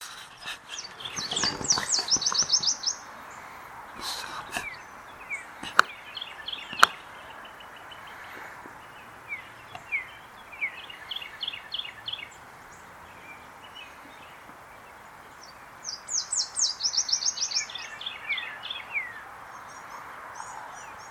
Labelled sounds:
Nashville Warbler (Leiothlypis ruficapilla)
- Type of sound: song
- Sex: male
- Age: adult
- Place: Green Township (near Cincinnati), Hamilton County, Ohio, United States
- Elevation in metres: 260
- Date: 2022-05-04 15:57
- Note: Bird singing fairly low for this canopy species, about mid-level from deciduos tree along wooded corridor